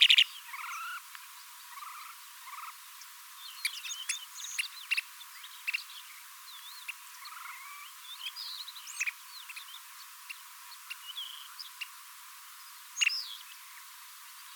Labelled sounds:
Kentish Plover (Charadrius alexandrinus)
- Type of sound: call